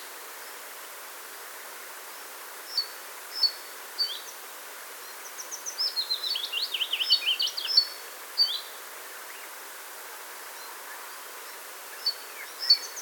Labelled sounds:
Willow Warbler (Phylloscopus trochilus)
- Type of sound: song